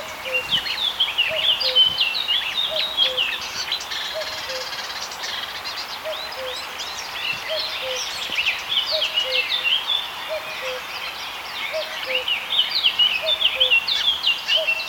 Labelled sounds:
Common Cuckoo (Cuculus canorus)
- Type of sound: song